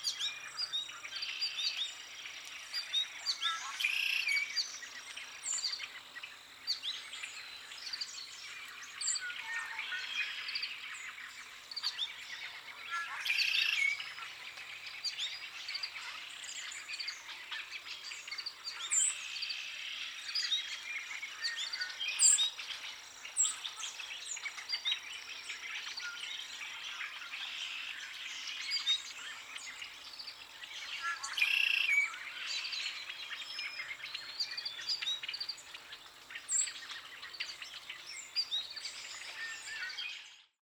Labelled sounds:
American Goldfinch (Spinus tristis)